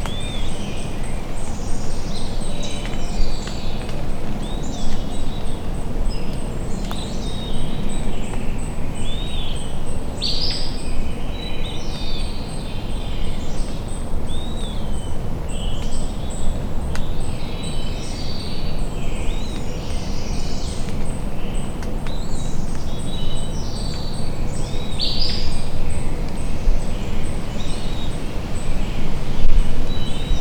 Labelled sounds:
Acadian Flycatcher (Empidonax virescens)
- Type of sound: song